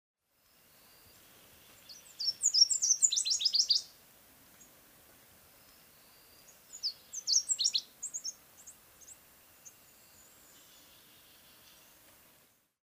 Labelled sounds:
Nashville Warbler (Leiothlypis ruficapilla)
- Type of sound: song
- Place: Lost Maples State Natural Area, Texas, United States
- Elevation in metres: 700
- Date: 2012-04-09 08:49